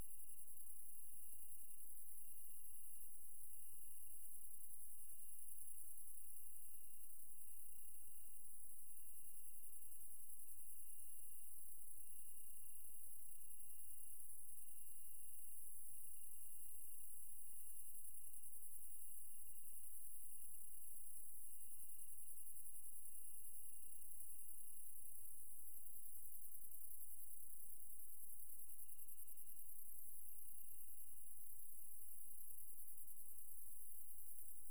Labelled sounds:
Tree Cricket (Oecanthus pellucens)
- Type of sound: calling song
- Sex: male
- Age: adult
- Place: Kekerdom, Millingerduin, Netherlands
- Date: 2023-08-23 21:29